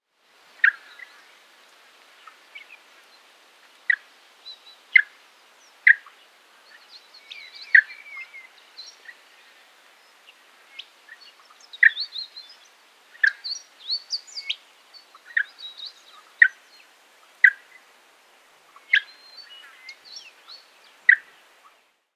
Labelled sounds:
Singing Honeyeater (Gavicalis virescens)
- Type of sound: call
- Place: Bowra Station, near Cunnamulla, Queensland, Australia
- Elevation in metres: 200
- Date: 2015-10-15 09:30